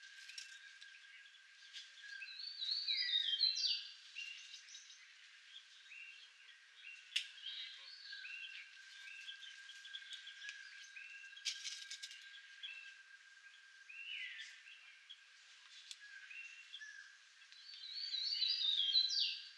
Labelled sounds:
Fan-tailed Warbler (Basileuterus lachrymosus)
- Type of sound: song